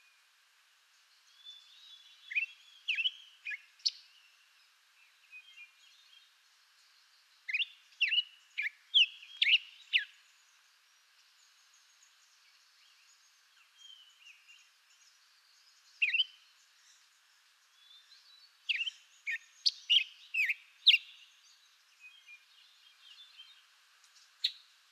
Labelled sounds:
Hepatic Tanager (Piranga hepatica)